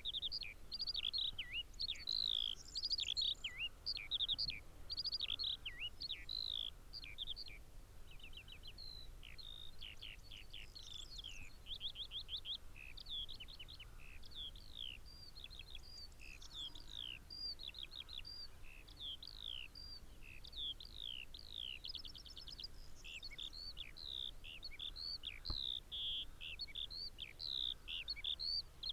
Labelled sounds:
Eurasian Skylark (Alauda arvensis)
- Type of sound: song